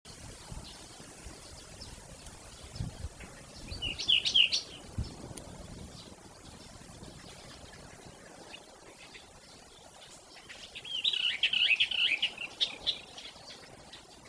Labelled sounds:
Desert Whitethroat (Curruca minula)
- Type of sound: song
- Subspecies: margelanica
- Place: Hainan, Qinghai, China
- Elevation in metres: 2900
- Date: 2009-07-09 07:00
- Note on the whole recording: Also treated as a species, Margelanic Whitethroat Sylvia margelanica (e.g. Clement's). Singing in tops of small broad-leafed trees, 4-5 m high, in a grove. Also at the spot when recording, Jesper Hornskov